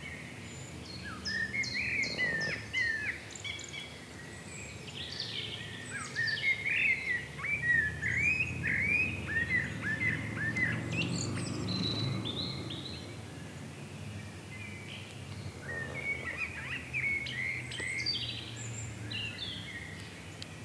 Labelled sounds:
Common Blackbird (Turdus merula)